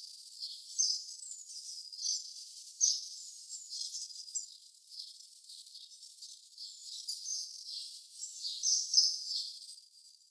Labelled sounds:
House Sparrow (Passer domesticus)
- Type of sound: call